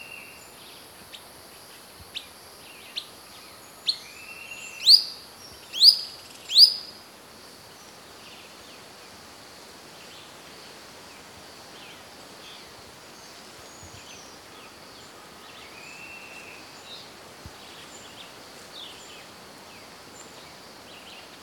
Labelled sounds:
Yellow-olive Flatbill (Tolmomyias sulphurescens)
- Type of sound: song
- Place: Estancia Garay Cué, San Alfredo, Concepción, Paraguay
- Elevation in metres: 160
- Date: 2014-09-15 11:00